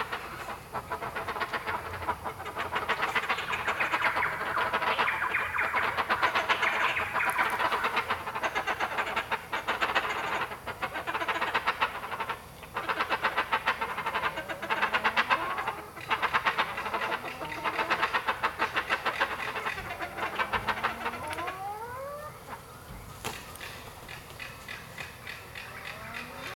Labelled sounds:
Chaco Chachalaca (Ortalis canicollis)
- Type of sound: call